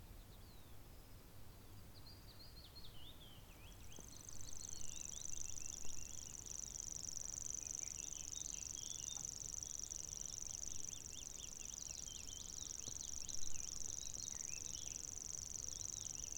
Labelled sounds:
Common Grasshopper Warbler (Locustella naevia)
- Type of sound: song
- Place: Skinflats Lagoon, Falkirk, Scotland, United Kingdom
- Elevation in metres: 0
- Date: 2021-04-21 08:04